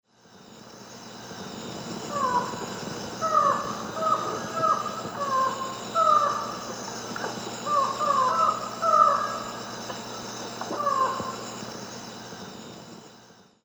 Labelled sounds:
Lined Forest Falcon (Micrastur gilvicollis)
- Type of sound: duet
- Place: Sucumbíos: 'La Selva Jungle Lodge', n bank Río Napo, Ecuador
- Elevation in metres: 220